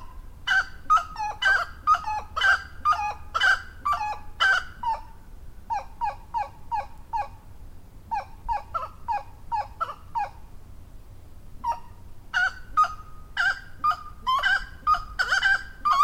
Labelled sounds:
Grey-cowled Wood Rail (Aramides cajaneus)
- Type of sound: song